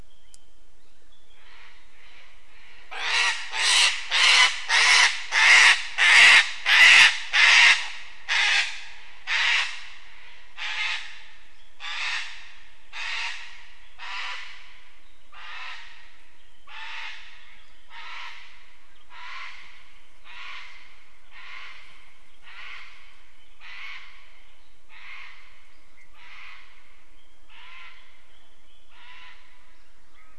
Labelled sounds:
Sulphur-crested Cockatoo (Cacatua galerita)
- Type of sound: call
- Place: TFM14, Kakadu, West Arnhem Shire, Northern Territory, Australia
- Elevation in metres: 40
- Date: 2018-05-31 6:50
- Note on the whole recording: Several birds, close to acoustic recorder